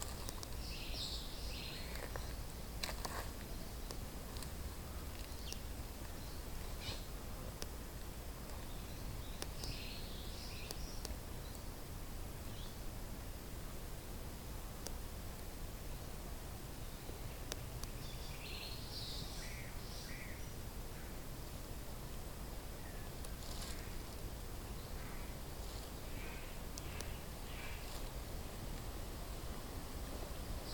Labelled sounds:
Western Square-tailed Drongo (Dicrurus occidentalis)
- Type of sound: call
- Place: Mognori, West Gonja, Northern Region, Ghana
- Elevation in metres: 140
- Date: 2022-04-05 10:30